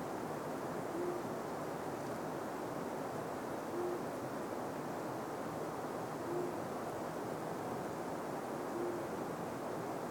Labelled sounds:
Long-eared Owl (Asio otus)
- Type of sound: song